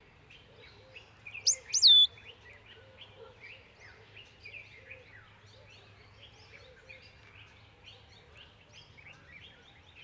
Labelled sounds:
Kurrichane Thrush (Turdus libonyana)
- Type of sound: call
- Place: Chisipite, Harare, Zimbabwe
- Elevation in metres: 1500
- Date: 1995-04-20 06:00